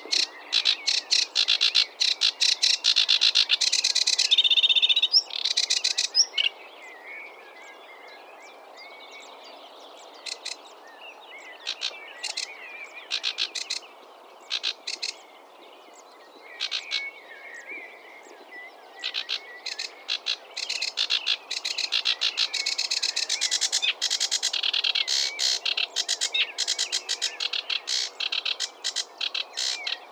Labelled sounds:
Sedge Warbler (Acrocephalus schoenobaenus)
- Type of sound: song
- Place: Site Natura 2000 de Guissény, France
- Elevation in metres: 0
- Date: 2024-04-27 09:30